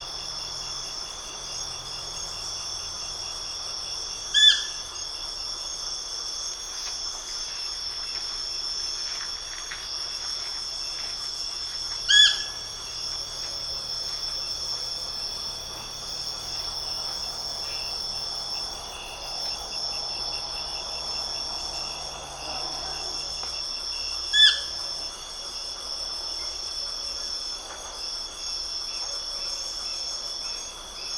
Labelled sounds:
Stygian Owl (Asio stygius)
- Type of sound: call
- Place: São Francisco do Sul, Santa Catarina, Brazil
- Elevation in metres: 20
- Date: 2020-01-13 20:43